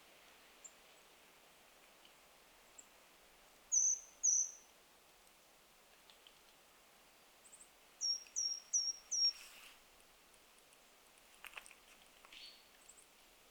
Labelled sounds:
Short-toed Treecreeper (Certhia brachydactyla)